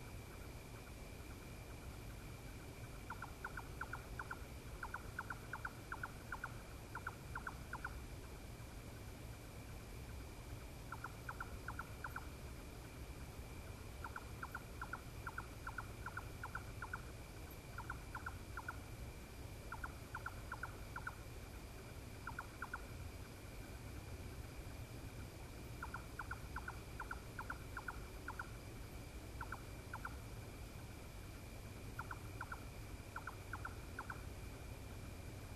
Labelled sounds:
Red-necked Nightjar (Caprimulgus ruficollis)